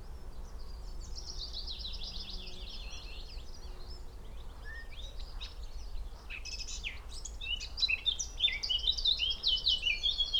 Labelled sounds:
Eurasian Blackcap (Sylvia atricapilla)
- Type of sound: song